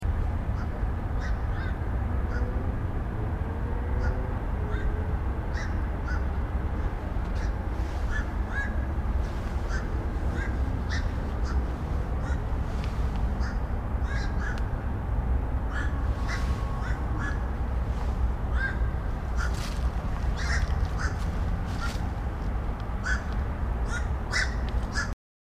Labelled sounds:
Black-crowned Night Heron (Nycticorax nycticorax)
- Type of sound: call
- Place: Plaiaundi, Irun, Gipuzkoa, Euskadi, Spain
- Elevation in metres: 0
- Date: 2015-10-09 20:14